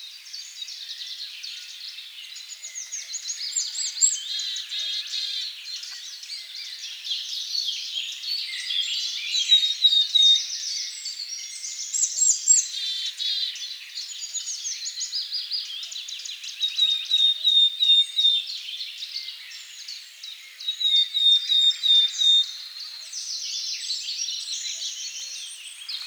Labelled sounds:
Willow Tit (Poecile montanus)
- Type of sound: alarm call, song
- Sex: male
- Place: Gmina Trzcianne (near Stójka), Mońki County, Podlaskie Voivodeship, Poland
- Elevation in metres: 100
- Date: 2022-05-13 08:00